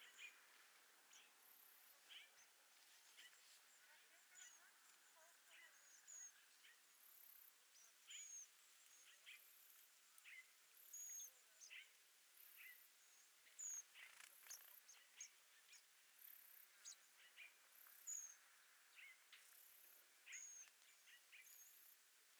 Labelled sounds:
White-browed Tit-warbler (Leptopoecile sophiae)